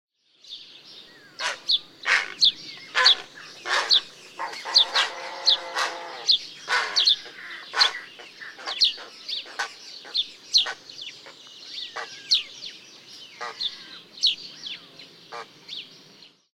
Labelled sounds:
Grey Heron (Ardea cinerea)
- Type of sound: call
- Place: São João Baptista, Castelo de Vide, Portalegre, Portugal
- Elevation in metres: 320
- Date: 2018-05-07 11:30
- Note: Calls in a mixed colony of Grey Herons and White Stork